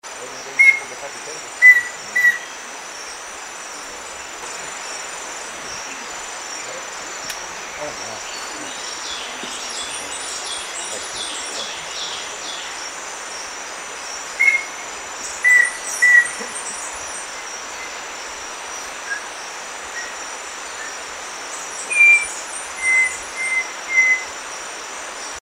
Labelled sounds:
Black-faced Antthrush (Formicarius analis)
- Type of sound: song
- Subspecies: hoffmanni
- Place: Bosque del Rio Tigre Lodge, Osa Peninsula, Costa Rica
- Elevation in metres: 100
- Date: 2012-07-02
- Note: our guide whistling an imitation at the end